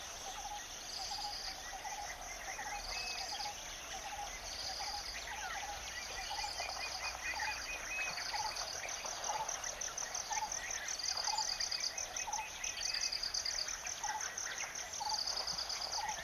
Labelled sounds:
Changeable Hawk-Eagle (Nisaetus cirrhatus)
- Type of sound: call
- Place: Chinnar; Idukki, Kerala, India
- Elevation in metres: 500
- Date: 2015-09-20 07:30
- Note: perched on top of a large tree at a distance